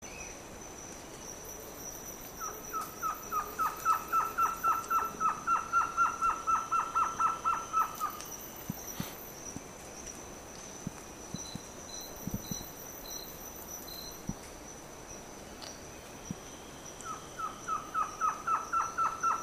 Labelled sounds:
Green-backed Trogon (Trogon viridis)
- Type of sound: song
- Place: Miraflores, Piamonte, Cauca, Colombia
- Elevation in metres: 300
- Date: 2016-08-04 06:30